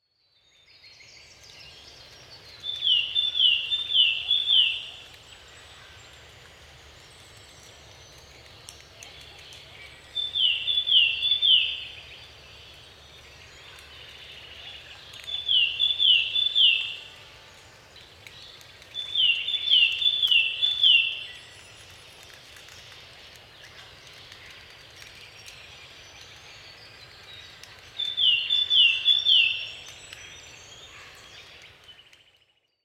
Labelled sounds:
Leaden Flycatcher (Myiagra rubecula)
- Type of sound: song
- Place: Yuraygir National Park, New South Wales, Australia
- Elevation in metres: 10
- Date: 2015-10-17 08:30